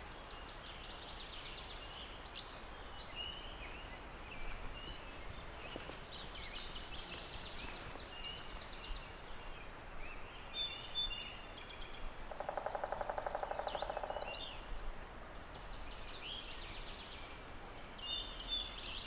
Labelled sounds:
American Three-toed Woodpecker (Picoides dorsalis)
- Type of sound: drumming